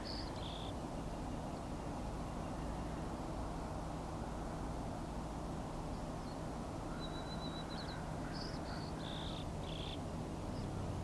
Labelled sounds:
White-crowned Sparrow (Zonotrichia leucophrys)
- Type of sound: song
- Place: Juneau International Airport (near Juneau), Juneau, Alaska, United States
- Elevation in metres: 10
- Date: 2019-03-30 07:30
- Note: Recorded as video (.mov file) on Nikon D7200 Camera using in factory built in mic. Converted to .mp3 file using Zamzar free online file conversion. Birds singing softly in tree within 20 m of observer, and less then 5 m off ground. Molting second year birds. Three individuals wintered in area but only started to sing less than 2 weeks prior. Song sounded "mumbly". Not certain if recording is just one individual, or it is a second bird chiming in - all songs sounded similar